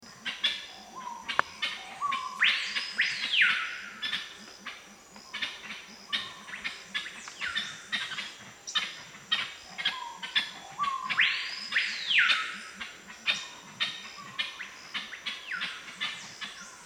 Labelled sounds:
Dark-winged Trumpeter (Psophia viridis)
- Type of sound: call, song
- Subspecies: obscura
- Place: Reserva Biologica do Gurupi, Brazil
- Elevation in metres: 190
- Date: 2019-12-04 07:30